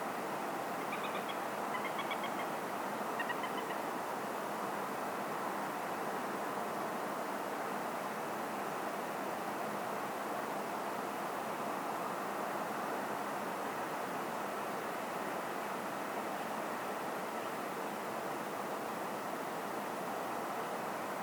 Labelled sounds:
Common Moorhen (Gallinula chloropus)
- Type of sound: nocturnal flight call
- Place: Montpellier, Hérault, Occitanie, France
- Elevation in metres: 30
- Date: 2020-04-06 02:30